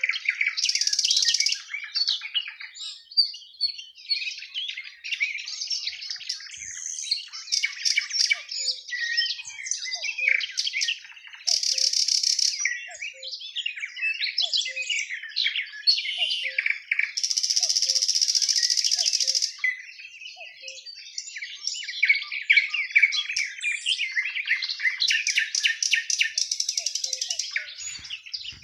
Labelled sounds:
Thrush Nightingale (Luscinia luscinia)
- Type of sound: song